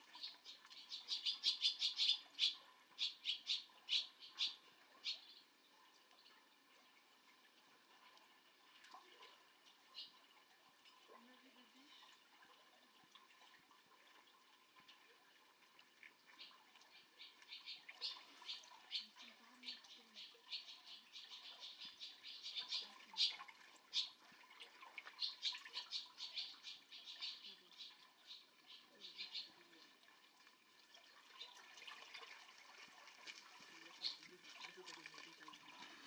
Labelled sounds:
Barn Swallow (Hirundo rustica)
- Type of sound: call, song
- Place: Estonia (Kloostri bridge), Estonia
- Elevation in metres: 0
- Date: 2020-07-08 22:00